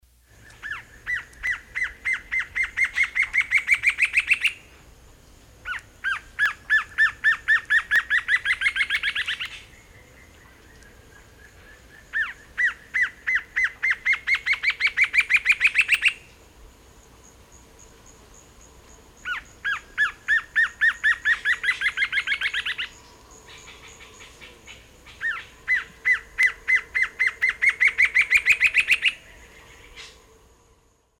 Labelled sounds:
Black-crested Antshrike (Sakesphorus canadensis)
- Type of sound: duet, song
- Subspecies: fumosus
- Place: Boa Vista. Ilha São José, Brazil
- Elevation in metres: 70
- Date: 2001-07-11 09:37
- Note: In small tree beside flooded area. Pair, male singing first